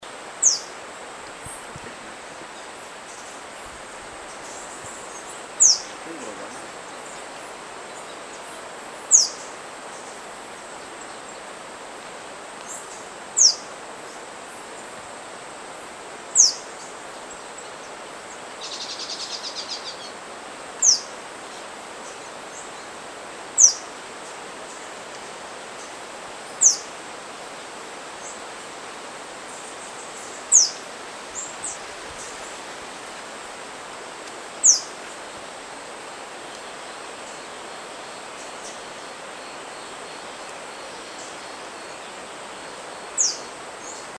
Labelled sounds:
Slate-throated Gnatcatcher (Polioptila schistaceigula)
- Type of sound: call
- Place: Rio Silanche, Pedro Vicente Maldonado, Pichincha, Ecuador
- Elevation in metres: 450
- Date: 2009-06-01 11:20